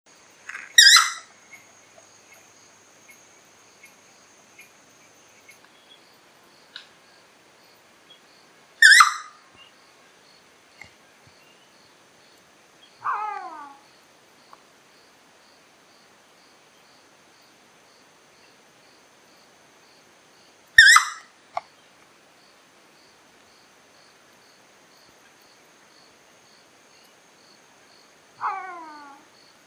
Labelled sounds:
Giant Wood Rail (Aramides ypecaha)
- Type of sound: alarm call
- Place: Santa Rita do Novo Destino, Goiás, Chácara Jayrson, Brazil
- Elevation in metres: 500
- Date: 2017-12-29 08:47
- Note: Me parece um canto para a proteção do ninho ou das crias. A ave me avistou e ficou me rodeando produzindo esses dois sons e me vigiando até eu me afastar